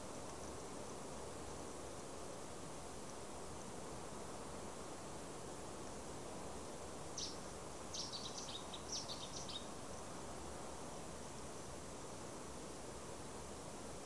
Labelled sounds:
Cetti's Warbler (Cettia cetti)
- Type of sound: song